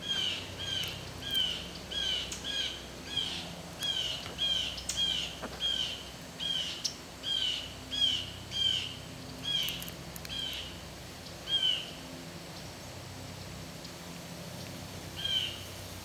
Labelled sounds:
Brown Thrasher (Toxostoma rufum)
- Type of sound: call
- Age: adult
- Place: Higbee Beach, Cape May, New Jersey, United States
- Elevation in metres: 0
- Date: 2019-10-21 12:00
- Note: Natural vocalization. In a tree about 20 feet up and about 15 feet away